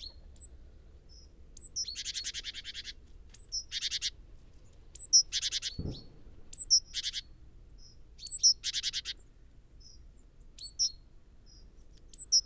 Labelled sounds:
Great Tit (Parus major)
- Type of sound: call